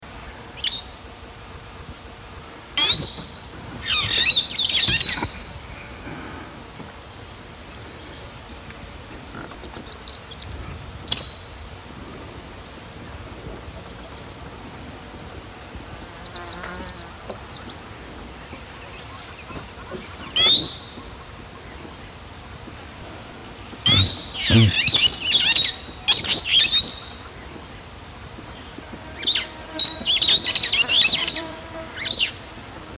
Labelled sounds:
Brown-headed Parrot (Poicephalus cryptoxanthus)
- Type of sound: call
- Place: Road from Pafuri Picnic Area to Crook's Corner, Limpopo, South Africa
- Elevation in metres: 206
- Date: 2003-10-13